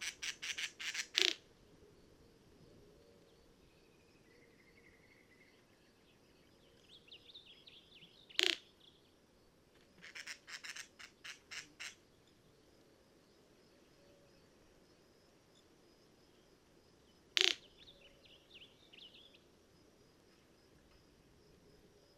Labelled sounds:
Greater Roadrunner (Geococcyx californianus)
- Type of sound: bill rattle